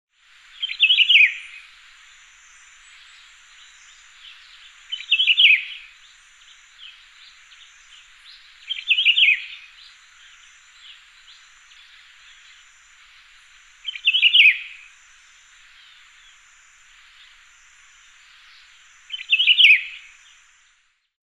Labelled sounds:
Rufous-browed Peppershrike (Cyclarhis gujanensis)
- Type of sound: song
- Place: Palmichal area, Carabobo, Venezuela
- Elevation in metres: 600
- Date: 1995-06-11 09:00
- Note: ID certainty 100%. (Archiv. tape 19 side A track 39 seq. A)